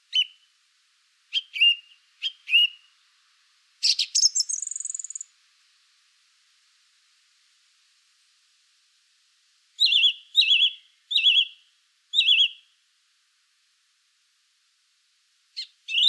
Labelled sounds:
Song Thrush (Turdus philomelos)
- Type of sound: song